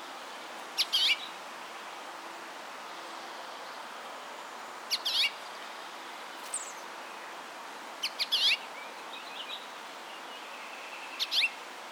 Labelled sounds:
House Finch (Haemorhous mexicanus)